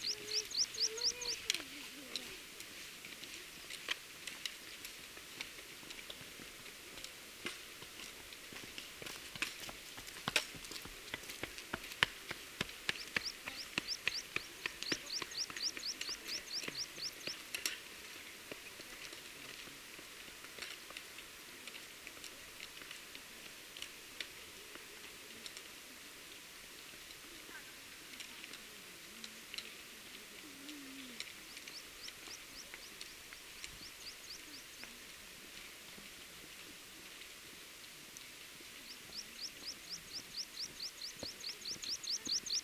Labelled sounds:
Water Pipit (Anthus spinoletta)
- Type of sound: song